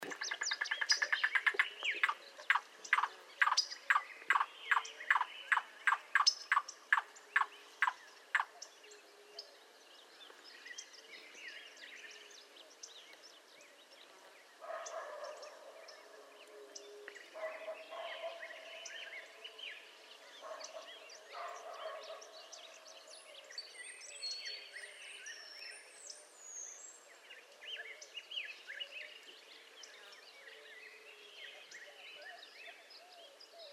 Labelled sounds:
Yellow-billed Cuckoo (Coccyzus americanus)
- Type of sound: call
- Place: Alamos, Sonora, Mexico
- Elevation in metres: 400
- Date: 2018-07-21 18:34
- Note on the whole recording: C. c. occidentalis of some authors; population listed as Threatened in U.S.; one close bird at the start, almost certainly a fragment, and then two more distant birds; Rancho El Palmar road